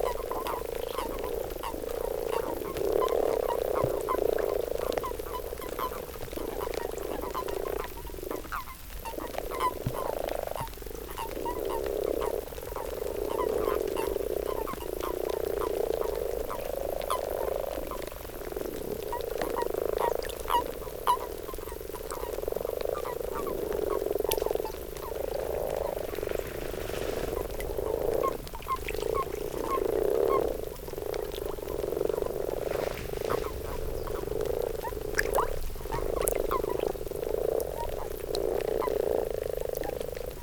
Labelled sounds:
Common Frog (Rana temporaria)
- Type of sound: advertisement call